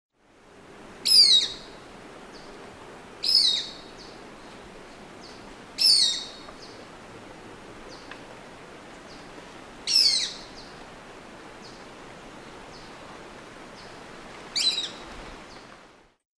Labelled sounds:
White-rumped Hawk (Parabuteo leucorrhous)
- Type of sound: call
- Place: Napo: 'Cabañas San Isidro', 1-2 km SW Cosanga, Ecuador
- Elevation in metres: 2100
- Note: Moore et al. 2013: Bird Sounds of Ecuador DVD Perched adult